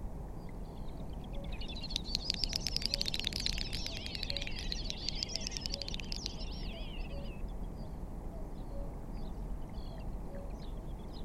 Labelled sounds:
Great Snipe (Gallinago media)